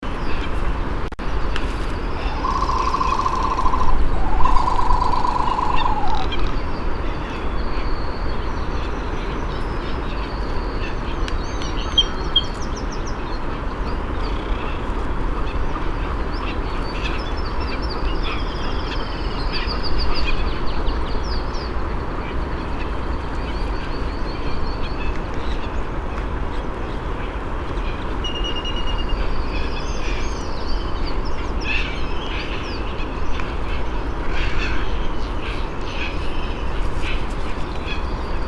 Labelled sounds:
Great Frigatebird (Fregata minor)
- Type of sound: call, flight call
- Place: Sand Island Midway Atoll, United States
- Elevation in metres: 10
- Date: 2012-03-15 12:45